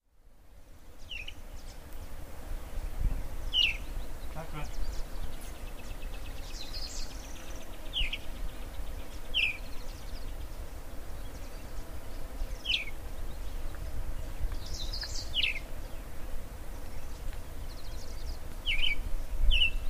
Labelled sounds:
Blackstart (Oenanthe melanura)
- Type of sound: song
- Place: Ayn Hamran, Dhofar, Oman
- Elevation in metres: 90
- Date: 2014-12-03 08:00
- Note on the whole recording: Bird giving short warbled song from tree; perching very close on exposed boughs. A little playback used to bring the bird closer; it worked!